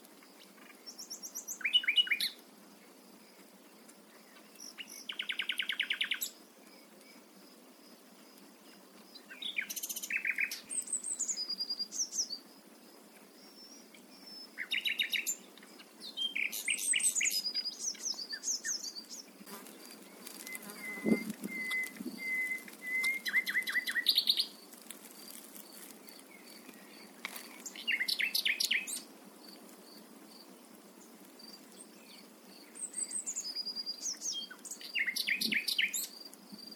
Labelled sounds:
Common Nightingale (Luscinia megarhynchos)
- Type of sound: Song